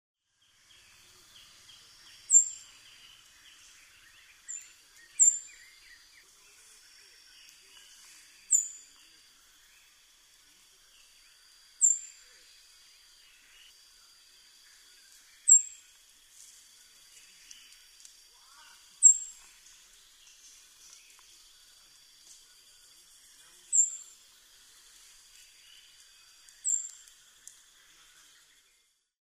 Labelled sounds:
Red-headed Bluebill (Spermophaga ruficapilla)
- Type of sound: call
- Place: Buhoma, Bwindi Impenetrable Forest, Uganda
- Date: 2022-06-26 07:00